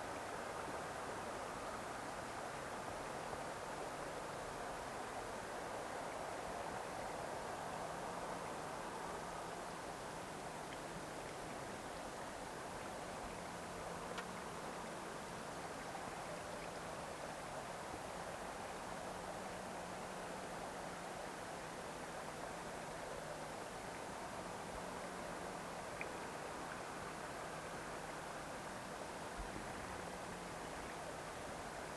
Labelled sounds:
Black Grouse (Lyrurus tetrix)